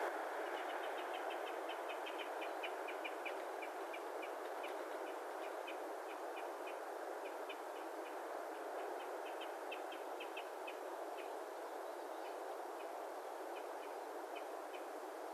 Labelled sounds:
Red Crossbill (Loxia curvirostra)
- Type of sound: call
- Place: Siebentischwald, Augsburg, Bavarian Swabia, Bavaria(katta 1), Germany
- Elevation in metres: 500
- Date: 2016-02-11 12:00
- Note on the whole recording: "very excited call-[aggression?]-part 1" >> in mixed forest -- sound was trapped -- part 2 is XC306441 and part 3 is XC306442